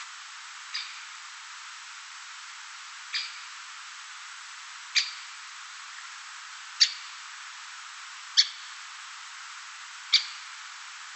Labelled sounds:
Great Spotted Woodpecker (Dendrocopos major)
- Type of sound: call
- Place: Augsburg, Haunstetten-Ost, Siebentischwald, Germany
- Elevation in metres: 500
- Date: 2015-12-30 16:00